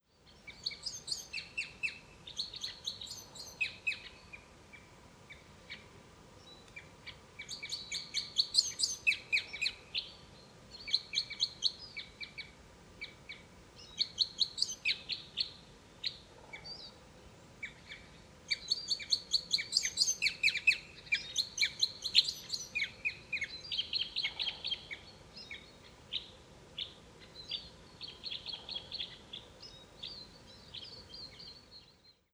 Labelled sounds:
Red Crossbill (Loxia curvirostra)
- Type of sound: flight call, song
- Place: Degersjön, Umeå Municipality, Västerbottens län, Sweden
- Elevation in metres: 50
- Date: 2022-03-23 08:00